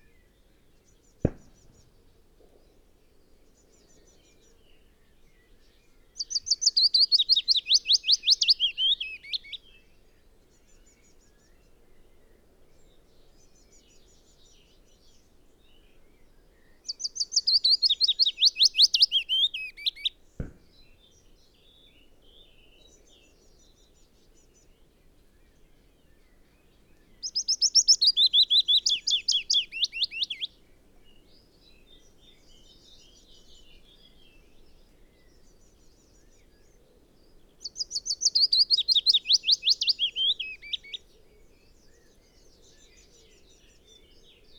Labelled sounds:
Willow Warbler (Phylloscopus trochilus)
- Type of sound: song